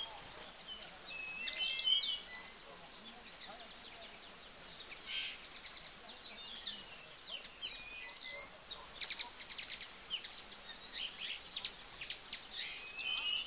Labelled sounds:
Common Linnet (Linaria cannabina)